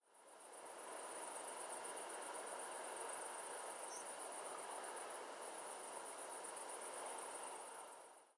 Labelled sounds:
Spotted Flycatcher (Muscicapa striata)
- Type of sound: nocturnal flight call
- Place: Landsort, Nynäshamn Municipality, Stockholms län, Sweden
- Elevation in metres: 10
- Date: 2022-08-12 00:00